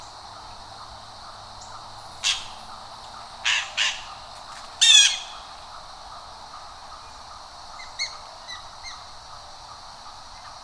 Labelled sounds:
Blue Jay (Cyanocitta cristata)
- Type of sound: alarm call
- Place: Lower Moreland (near Huntingdon Valley), Montgomery, Pennsylvania, United States
- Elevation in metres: 40
- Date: 2013-09-28 07:20
- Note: interaction with imm sharp-shinned hawk